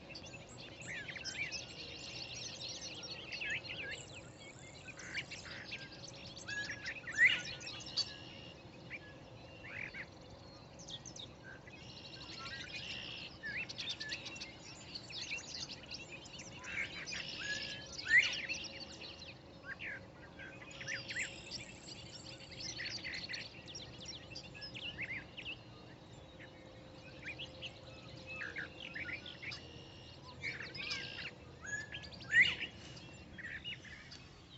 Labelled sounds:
Northern Bobwhite (Colinus virginianus)
- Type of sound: song
- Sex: male
- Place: Chinook Mine (near Brazil), Clay County, Indiana, United States
- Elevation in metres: 190
- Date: 2020-05-12 07:30